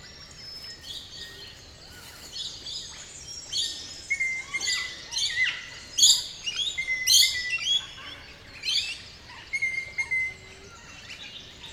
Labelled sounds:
Crimson Rosella (Platycercus elegans)
- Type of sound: call